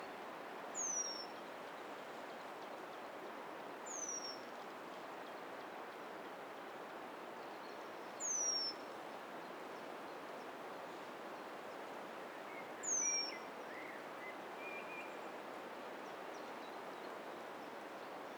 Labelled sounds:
Eurasian Penduline Tit (Remiz pendulinus)
- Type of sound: call
- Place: Rannaküla, Elva Parish, Tartu maakond, Estonia
- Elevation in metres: 40
- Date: 2023-04-24 12:33
- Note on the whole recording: HPF used